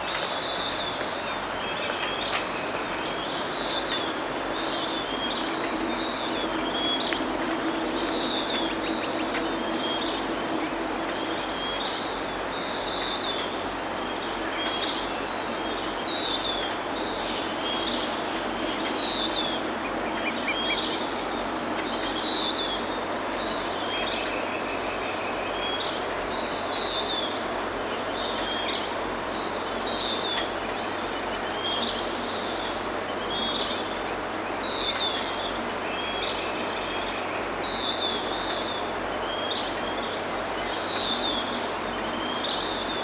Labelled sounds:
Western Wood Pewee (Contopus sordidulus)
- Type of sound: song